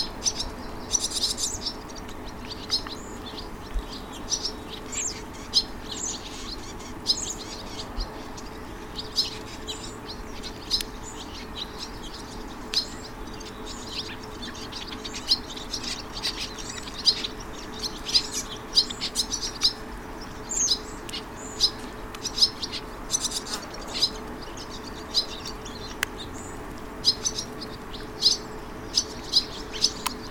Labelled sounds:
Barn Swallow (Hirundo rustica)
- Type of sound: adults and juveniles Recorded on a Marantz PMD661 recorder using a Sennheiser ME66 microphone. playback-used:no